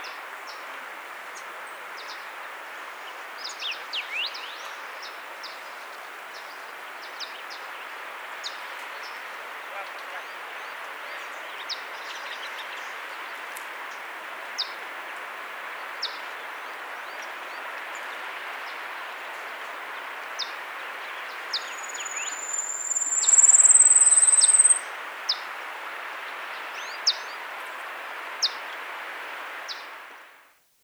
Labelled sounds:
Brown-capped Whitestart (Myioborus brunniceps)